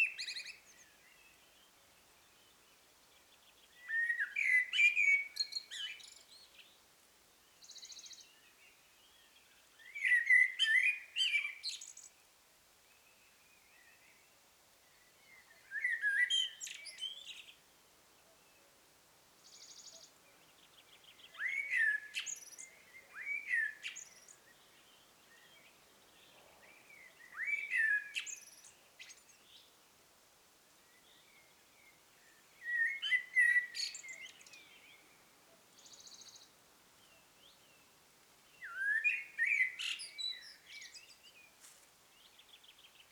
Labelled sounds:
Common Blackbird (Turdus merula)
- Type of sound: song